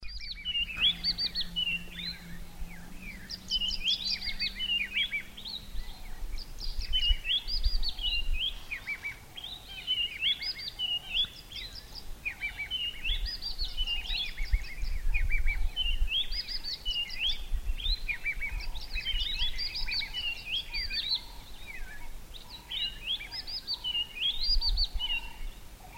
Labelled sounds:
White-browed Scrub Robin (Cercotrichas leucophrys)
- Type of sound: call
- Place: Graaff-Reinet, Western District, Eastern Cape, South Africa
- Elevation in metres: 850
- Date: 2014-08-20 09:00